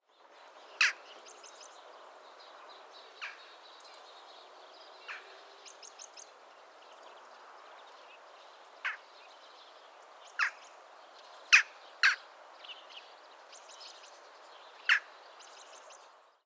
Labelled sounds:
Western Jackdaw (Coloeus monedula)
- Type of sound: call
- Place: Tartu, Tartu City, Tartu maakond, Estonia
- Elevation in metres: 60
- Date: 2022-02-04 10:00
- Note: Selection of kjak calls. Intervals shortened. HPF NR